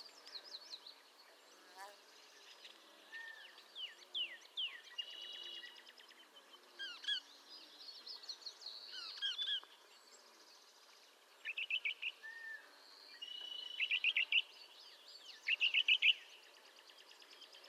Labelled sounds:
Northern Mockingbird (Mimus polyglottos)
- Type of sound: song